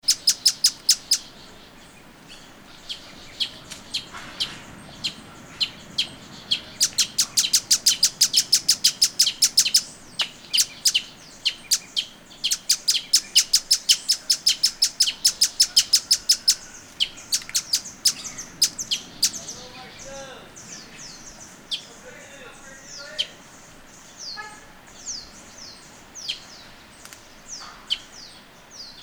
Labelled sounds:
Saw-billed Hermit (Ramphodon naevius)
- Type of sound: canto
- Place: Estrada da Puruba, Ubatuba, São Paulo, Brazil
- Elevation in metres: 0
- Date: 2016-05-24 08:05
- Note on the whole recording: perch-height:3m; distance to observer:1m; habitat:Mata Atlântica - baixada; recorder:Sony PCM-M10; microphone:Sennheiser ME-066; volume setting:6.; weather:Nublado